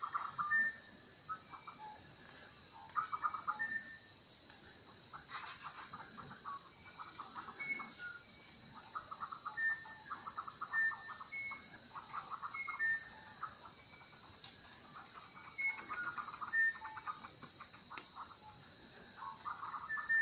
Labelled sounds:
Song Wren (Cyphorhinus phaeocephalus)